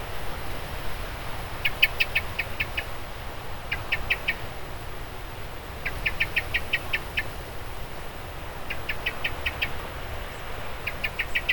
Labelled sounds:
Common Blackbird (Turdus merula)
- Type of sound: call
- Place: O Morrazo (near Beluso), Pontevedra, Galicia, Spain
- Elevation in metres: 20
- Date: 2023-05-11 20:30